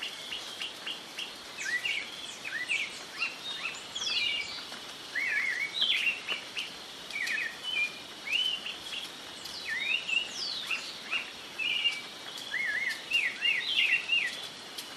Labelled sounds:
Maranon Thrush (Turdus maranonicus)
- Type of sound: song